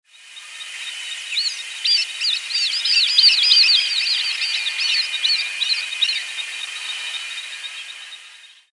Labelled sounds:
Biscutate Swift (Streptoprocne biscutata)
- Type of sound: song
- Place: Chapada dos Guimaraes, Mato Grosso, Brazil
- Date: 1995-09-30